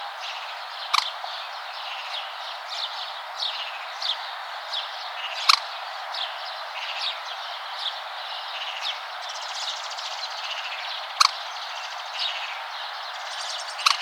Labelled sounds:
Common Moorhen (Gallinula chloropus)
- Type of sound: call
- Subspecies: chloropus
- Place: Çamyuva, Kemer, Antalya Province, Turkey
- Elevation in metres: 10
- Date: 2014-06-14 05:28